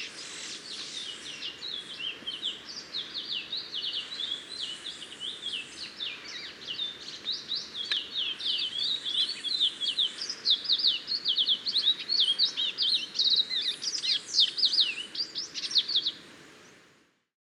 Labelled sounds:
Variable Seedeater (Sporophila corvina)
- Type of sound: song